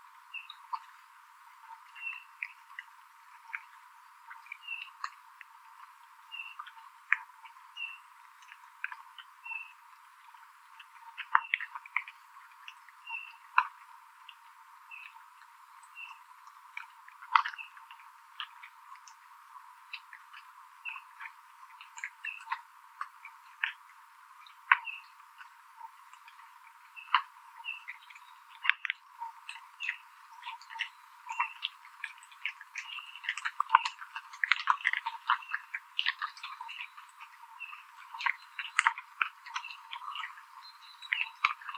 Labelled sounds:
Eurasian Bullfinch (Pyrrhula pyrrhula)
- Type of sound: call